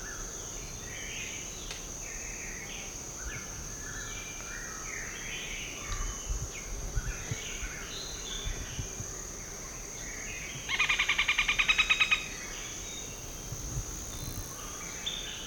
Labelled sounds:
Common Flameback (Dinopium javanense)
- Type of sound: call